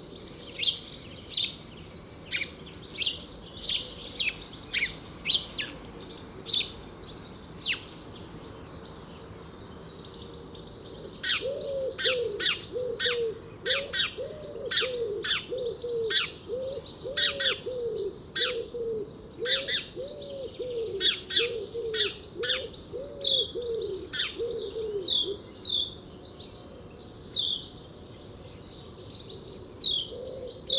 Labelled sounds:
House Sparrow (Passer domesticus)